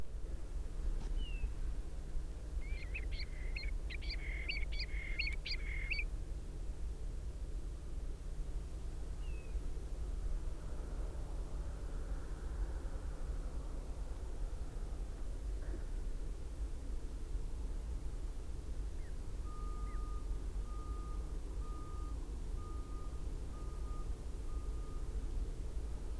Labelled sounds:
European Golden Plover (Pluvialis apricaria)
- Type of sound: flight call
- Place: Ryedale District (near Helperthorpe), North Yorkshire, England, United Kingdom
- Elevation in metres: 80
- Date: 2012-11-04 08:40
- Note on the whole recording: Golden plover call ... not filtered ... parabolic ... and the call of the reversing farm vehicle